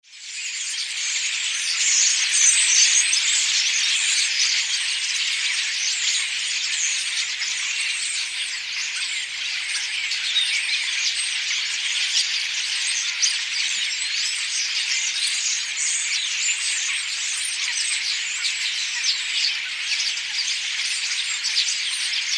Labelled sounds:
Common Starling (Sturnus vulgaris)
- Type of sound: song
- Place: Tørring Mark, Ry, Skanderborg Municipality, Central Denmark Region, Denmark
- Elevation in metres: 90
- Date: 2003-09-28 17:30
- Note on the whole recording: Evening song from a big flock